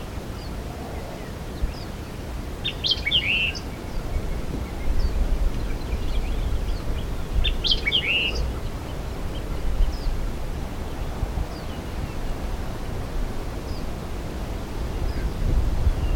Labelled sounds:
White-eyed Vireo (Vireo griseus)
- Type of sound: song